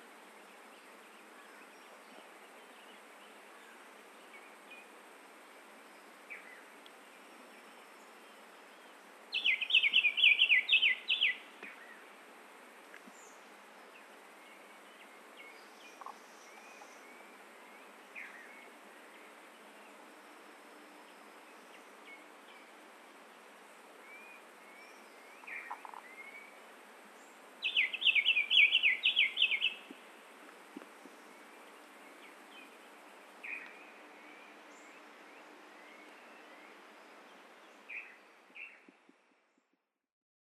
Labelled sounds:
Diademed Tanager (Stephanophorus diadematus)
- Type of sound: song